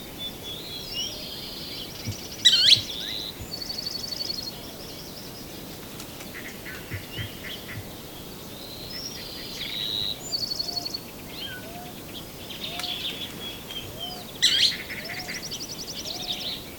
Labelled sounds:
Thick-billed Kingbird (Tyrannus crassirostris)
- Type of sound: call
- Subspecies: pompalis
- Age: adult
- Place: Honnas Pond, Arivaca, Pima County, Arizona, United States
- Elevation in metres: 1100
- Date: 2020-05-25 06:57